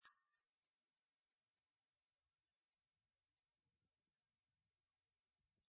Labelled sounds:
Red-keeled Flowerpecker (Dicaeum australe)
- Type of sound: call, song
- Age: adult
- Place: City of Bacoor (near Bacoor), Cavite, Calabarzon, Philippines
- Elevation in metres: 30
- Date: 2020-04-21 06:30